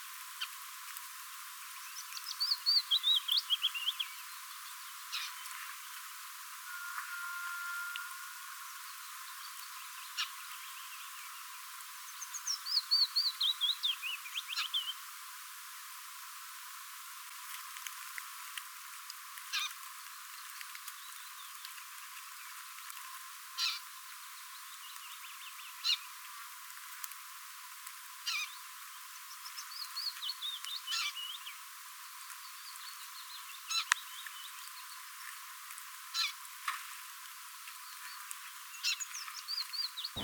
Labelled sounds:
Icterine Warbler (Hippolais icterina)